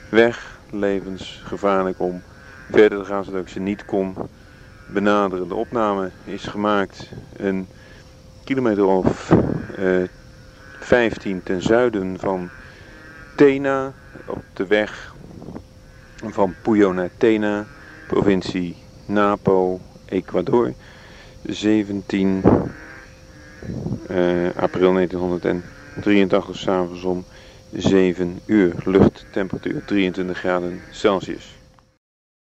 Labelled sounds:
Surinam Goldeneye Tree Frog (Trachycephalus coriaceus)
- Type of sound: kilometer south of Tena ?